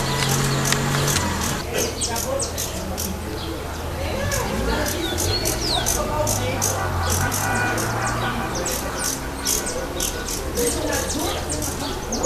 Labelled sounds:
Glittering-bellied Emerald (Chlorostilbon lucidus)
- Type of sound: call
- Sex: male
- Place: Ipiranga do Sul, Ipiranga do Sul, Rio Grande do Sul, Brazil
- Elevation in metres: 650
- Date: 2014-10-05 17:26
- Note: Há pessoas falando e barulho de carros, mas ainda é possível ouvir o som. There are people talking and car noises, but it is still possible to hear the sound